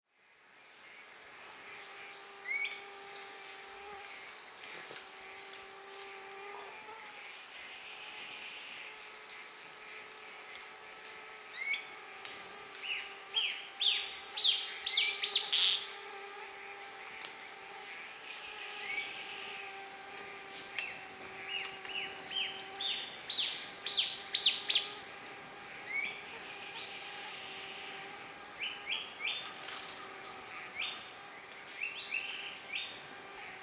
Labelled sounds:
Golden-headed Manakin (Ceratopipra erythrocephala)
- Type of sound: lekking bird
- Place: El Pauji, Venezuela
- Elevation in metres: 750
- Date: 2010-12-04